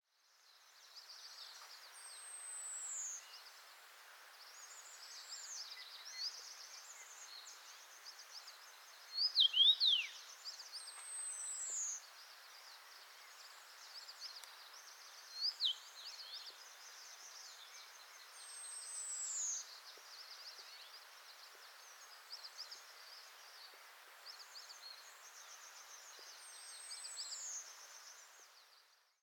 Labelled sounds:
Hume's Leaf Warbler (Phylloscopus humei)
- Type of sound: song
- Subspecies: humei
- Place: Balshoye Almatinskyi Ozera and further down to Almaty, Kazakhstan
- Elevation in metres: 2600
- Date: 2023-06-13 07:00